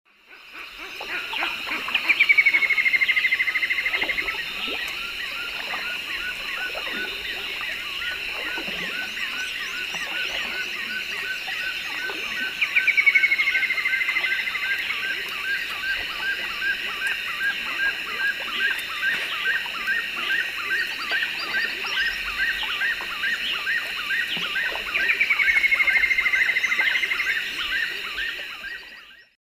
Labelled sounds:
Straight-billed Woodcreeper (Dendroplex picus)
- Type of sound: song
- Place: Orellana: Laguna Añangu ('Napo Wildlife Center'), s-bank Río Napo, Ecuador
- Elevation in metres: 230